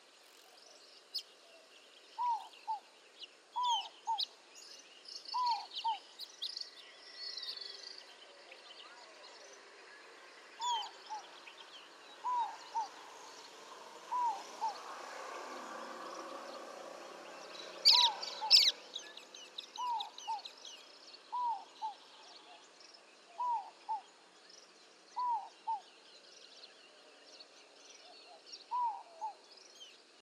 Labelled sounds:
Inca Dove (Columbina inca)
- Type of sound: song